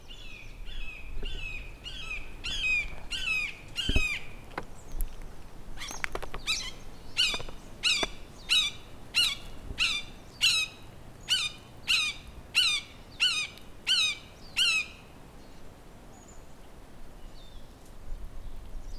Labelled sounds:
Red-shouldered Hawk (Buteo lineatus)
- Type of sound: call
- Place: Glen Ellen, Sonoma County, California, United States
- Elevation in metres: 100
- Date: 2022-06-11 08:00